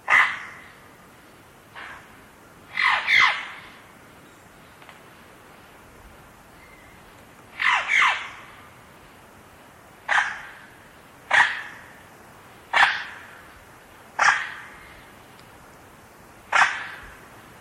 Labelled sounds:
Casqued Oropendola (Cacicus oseryi)